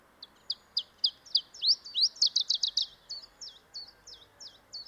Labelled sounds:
Iberian Chiffchaff (Phylloscopus ibericus)
- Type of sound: song
- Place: Antoing, Hainaut, Wallonie, Belgium
- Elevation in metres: 20
- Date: 2021-05-01 16:00